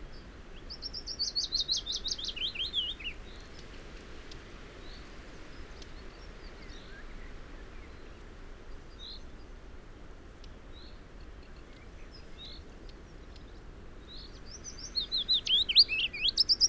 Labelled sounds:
Willow Warbler (Phylloscopus trochilus)
- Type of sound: song